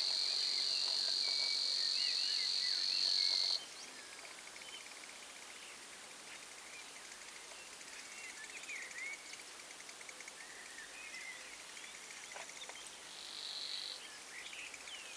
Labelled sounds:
Savi's Warbler (Locustella luscinioides)